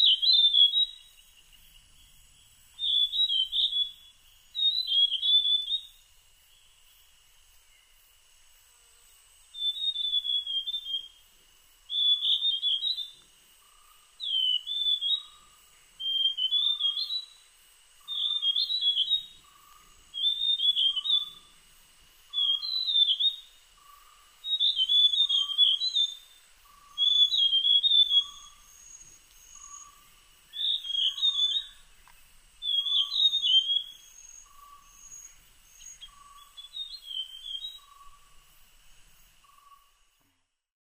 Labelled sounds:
Forest Robin (Stiphrornis erythrothorax)
- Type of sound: song